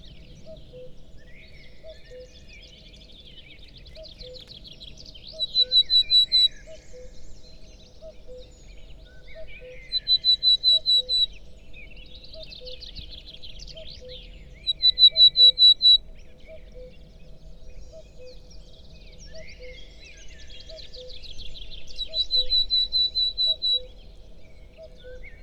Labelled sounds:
Willow Tit (Poecile montanus)
- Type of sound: song